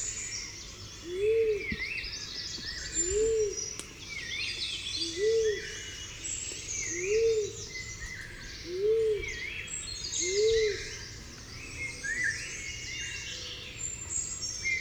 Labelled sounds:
Barred Cuckoo-Dove (Macropygia unchall)
- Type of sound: song